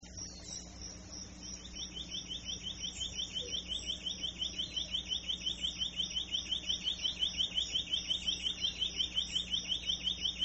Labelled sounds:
Scrub Greenlet (Hylophilus flavipes)
- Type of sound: call
- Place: RNA Reinita Cielo Azul, San Vicente de Chucuri, Santander, Colombia
- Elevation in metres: 1250
- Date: 2007-05-07 09:00
- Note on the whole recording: in coffee plantation below the reserve